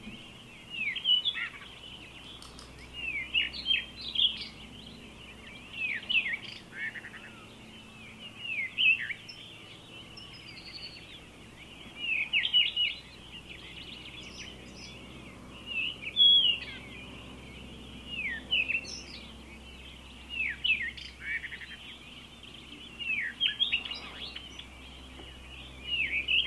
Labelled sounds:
Cape Robin-Chat (Cossypha caffra)
- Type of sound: song
- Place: Grahamstown, Western District, Eastern Cape, South Africa
- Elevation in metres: 600
- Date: 2015-08-15 06:00
- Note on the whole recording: Bird calling in the dawn chorus in later winter before sunrise